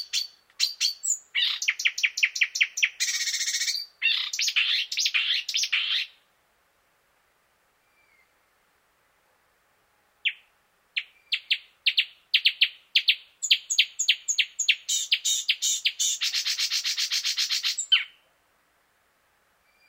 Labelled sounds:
Marsh Warbler (Acrocephalus palustris)
- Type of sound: song